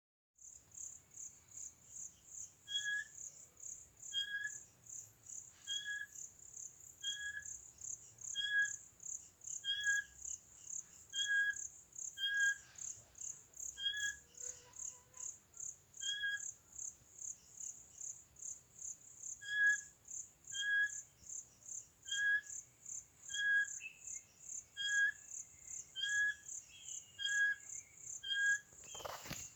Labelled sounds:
Red-capped Robin-Chat (Cossypha natalensis)
- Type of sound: song
- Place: Rubondo island NP, Tanzania
- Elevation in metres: 1300
- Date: 2019-06-01 18:20